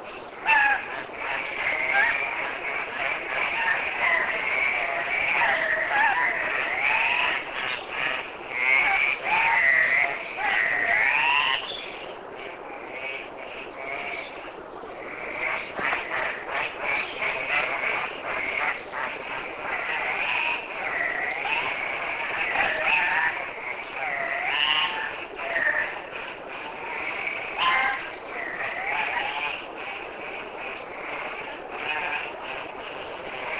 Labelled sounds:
Andean Cock-of-the-rock (Rupicola peruvianus)
- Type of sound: song